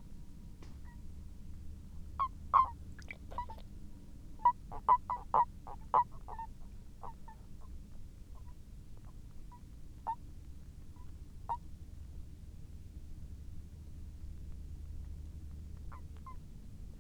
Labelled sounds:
Common Toad (Bufo bufo)
- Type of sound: advertisement call